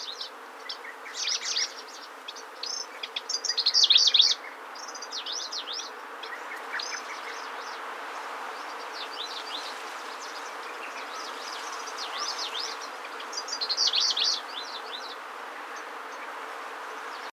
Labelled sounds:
Styan's Grasshopper Warbler (Helopsaltes pleskei)
- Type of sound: song